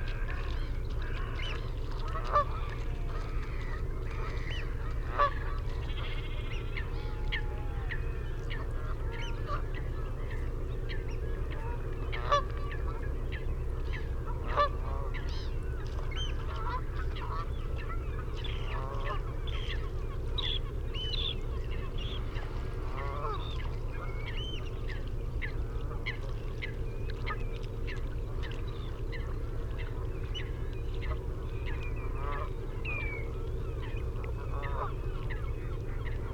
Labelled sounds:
Canada Goose (Branta canadensis)
- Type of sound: call